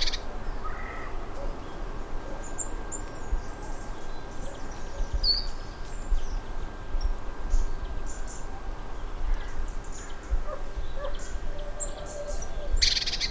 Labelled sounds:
Great Tit (Parus major)
- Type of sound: call